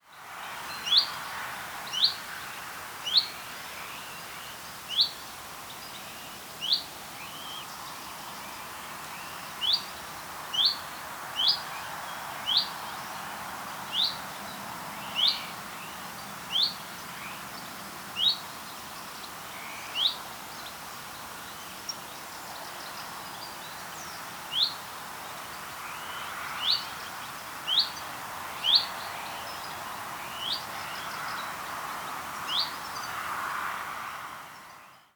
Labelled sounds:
Common Chiffchaff (Phylloscopus collybita)
- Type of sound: call
- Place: Conceição de Tavira, Tavira, Faro, Portugal
- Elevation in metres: 70
- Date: 2020-02-02 17:19